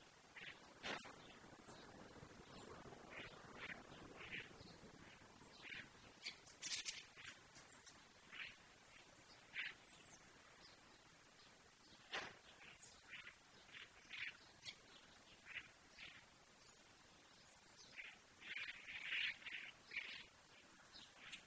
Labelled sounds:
Common Starling (Sturnus vulgaris)